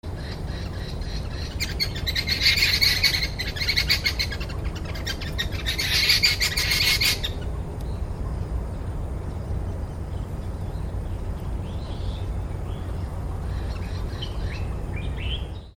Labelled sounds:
Brown Babbler (Turdoides plebejus)
- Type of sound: call
- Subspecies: platycirca
- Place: Forêt de Bängr-Weoogo, Ouagadougou, Burkina Faso
- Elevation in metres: 280
- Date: 2011-05-21 18:20